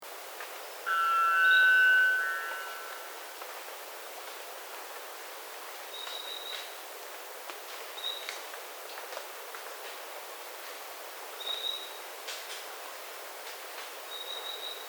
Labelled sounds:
White Bellbird (Procnias albus)
- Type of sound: song
- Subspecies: albus
- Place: La Escalera, Sierra de Lema, Bolívar, Venezuela
- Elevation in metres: 1350
- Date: 2008-07-09 08:40